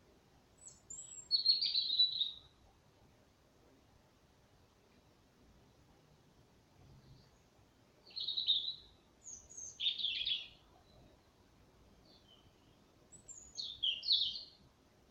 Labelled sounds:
European Robin (Erithacus rubecula)
- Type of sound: song